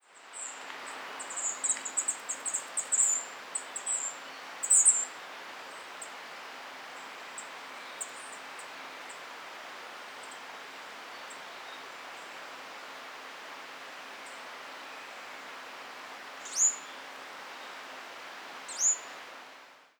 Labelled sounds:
Madeira Firecrest (Regulus madeirensis)
- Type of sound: alarm call, call
- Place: Nogueira, Parque Natural do Ribeiro Frio, Madeira, Portugal
- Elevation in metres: 460
- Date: 2016-04-29 12:15